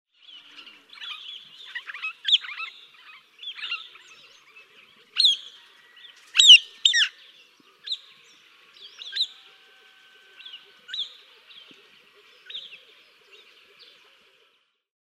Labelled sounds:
Slender-billed Starling (Onychognathus tenuirostris)
- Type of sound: flight call, song
- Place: Aliyu Amba area, Ethiopia
- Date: 2015-12-04 7:30